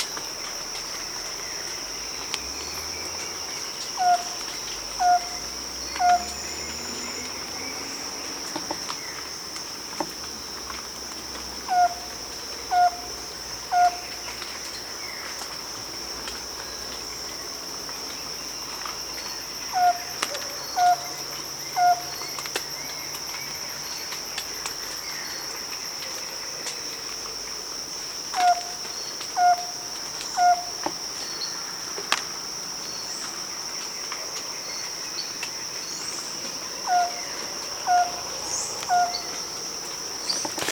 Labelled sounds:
Amazonian Antpitta (Hylopezus berlepschi)
- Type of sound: song